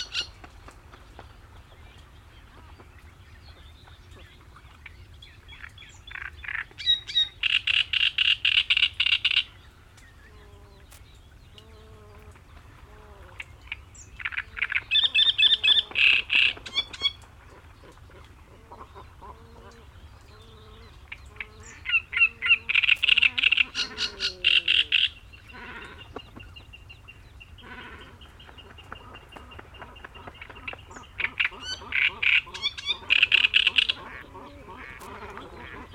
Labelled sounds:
Great Reed Warbler (Acrocephalus arundinaceus)
- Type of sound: song